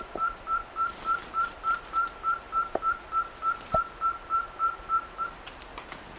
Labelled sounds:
Andean Pygmy Owl (Glaucidium jardinii)
- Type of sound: call
- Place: Below Hotel Termales de Ruiz, Colombia
- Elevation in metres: 3400
- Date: 2016-02-02 10:30